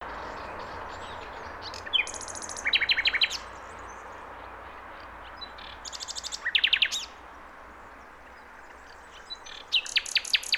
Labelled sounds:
Common Nightingale (Luscinia megarhynchos)
- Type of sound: song
- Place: Parque Natural Sierra de Andujar, Spain
- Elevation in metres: 550
- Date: 2015-04-23 17:30
- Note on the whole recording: Cars drive past in background during middle of recording